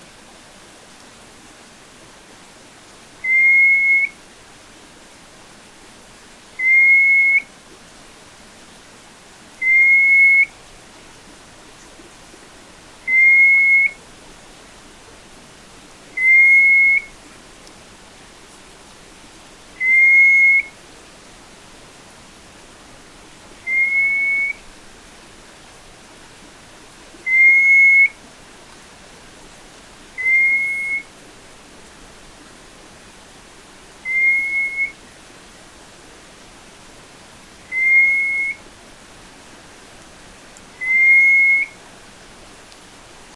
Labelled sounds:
Bicolored Antpitta (Grallaria rufocinerea)
- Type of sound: song